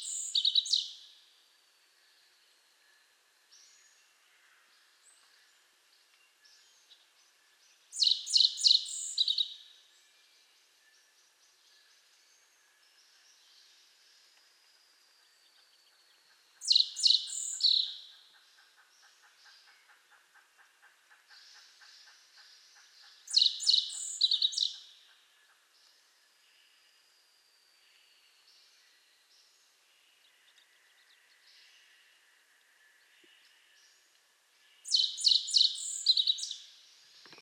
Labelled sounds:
Rusty Sparrow (Aimophila rufescens)
- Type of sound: song